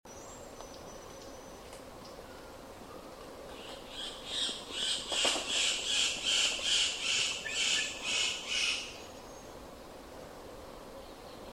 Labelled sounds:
Greater Lophorina (Lophorina superba)
- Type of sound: call
- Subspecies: superba
- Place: Rondon Ridge, Mount Hagen, Dei District, Western Highlands Province, Papua New Guinea
- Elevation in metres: 1600
- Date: 2014-04-19 16:30
- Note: One loud phrase of this taxon, presumably a male